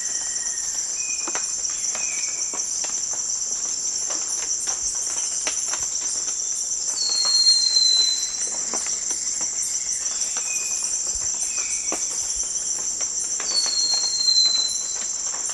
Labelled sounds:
Southern Nightingale-Wren (Microcerculus marginatus)
- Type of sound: song